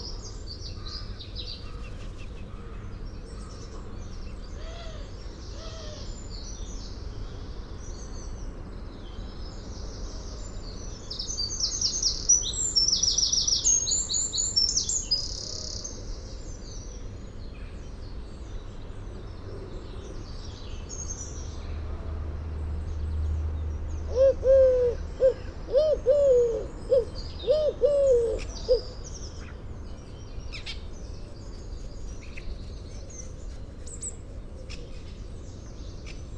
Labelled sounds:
Eurasian Collared Dove (Streptopelia decaocto)
- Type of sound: song